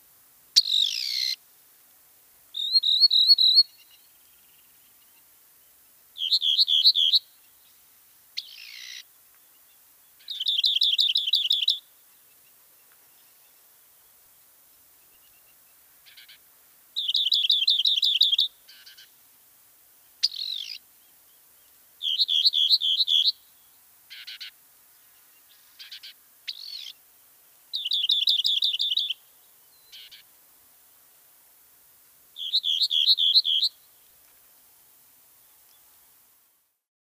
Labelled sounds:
Rock Wren (Salpinctes obsoletus)